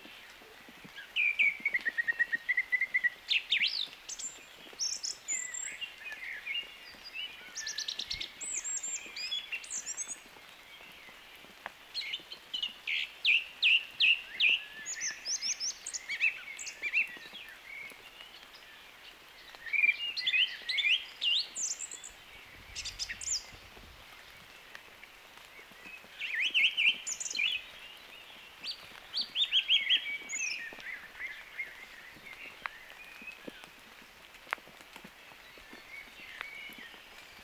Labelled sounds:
Song Thrush (Turdus philomelos)
- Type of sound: song